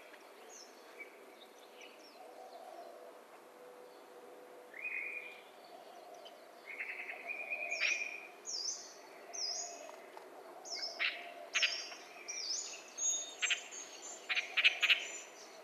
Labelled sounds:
Yellow-browed Warbler (Phylloscopus inornatus)